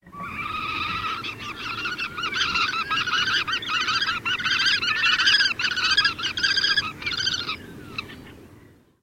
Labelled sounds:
Common Kestrel (Falco tinnunculus)
- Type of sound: call
- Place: Vuontee, Laukaa, Central Finland, Finland
- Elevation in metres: 90
- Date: 2011-05-05 07:00